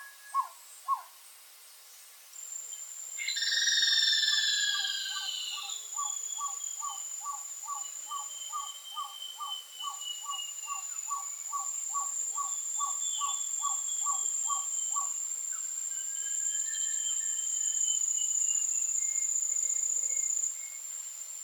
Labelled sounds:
Black-tailed Trogon (Trogon melanurus)
- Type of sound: song